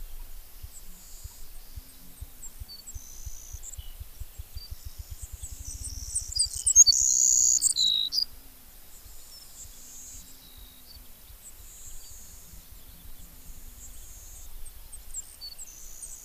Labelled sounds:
Savannah Sparrow (Passerculus sandwichensis)
- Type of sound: song